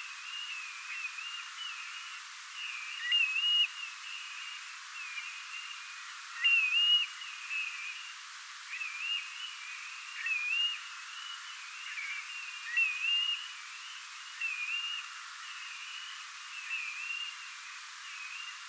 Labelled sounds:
Grey Plover (Pluvialis squatarola)
- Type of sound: nocturnal flight call